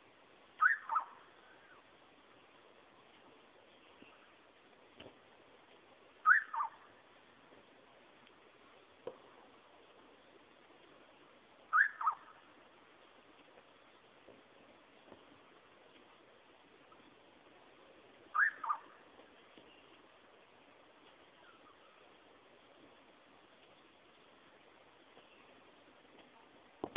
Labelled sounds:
Rusty-cheeked Scimitar Babbler (Erythrogenys erythrogenys)
- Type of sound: call